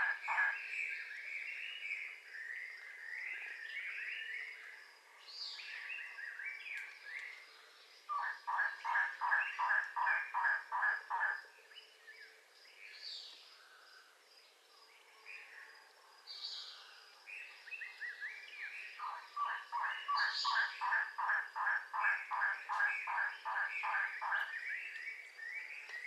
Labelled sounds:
Elegant Trogon (Trogon elegans)
- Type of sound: song